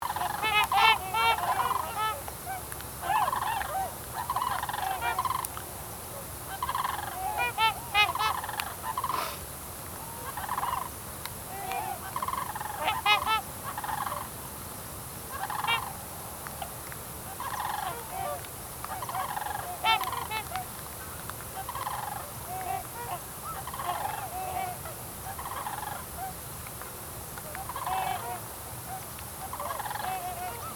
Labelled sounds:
Trumpeter Swan (Cygnus buccinator)
- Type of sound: call
- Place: Killdeer Plains Wildlife Management Area, Wyandot County, Ohio, United States
- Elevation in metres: 280
- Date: 2021-12-03 09:00
- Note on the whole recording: About 100m away in marshy pond. Numerous individuals